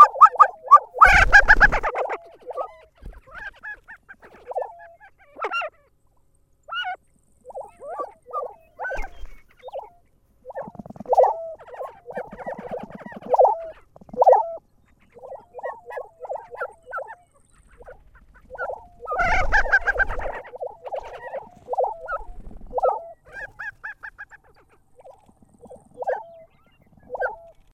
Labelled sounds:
Lesser Prairie Chicken (Tympanuchus pallidicinctus)
- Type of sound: lekking